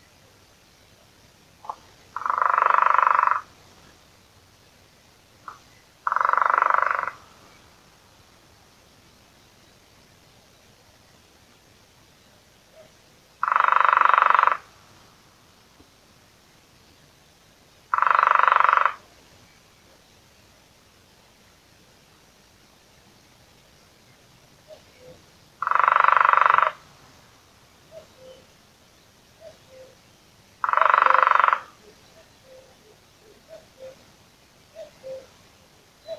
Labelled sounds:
Lesser Spotted Woodpecker (Dryobates minor)
- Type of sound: drumming